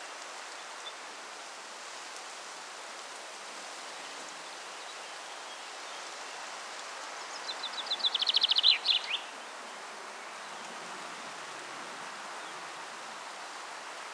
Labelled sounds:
Common Chaffinch (Fringilla coelebs)
- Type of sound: song